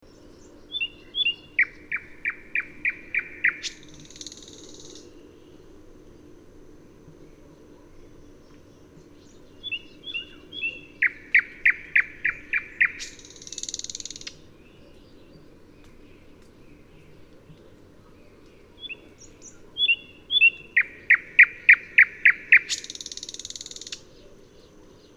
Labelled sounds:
Thrush Nightingale (Luscinia luscinia)
- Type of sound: song
- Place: Gmina Ludwin (near Kobyłki), łęczyński, lubelskie, Poland
- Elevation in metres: 170
- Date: 2018-06-08 21:40